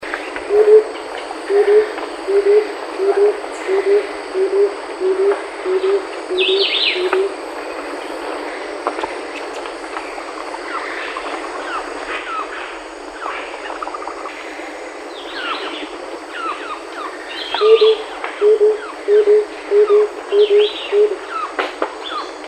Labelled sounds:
Gilded Barbet (Capito auratus)
- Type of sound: song
- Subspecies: punctatus
- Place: Yarina Lodge, Rio Napo, Orellana, Ecuador
- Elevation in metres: 250
- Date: 2002-03-25 14:00